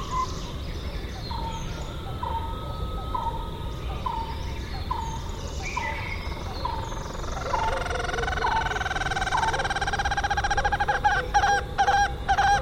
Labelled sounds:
Brown-headed Barbet (Psilopogon zeylanicus)
- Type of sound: song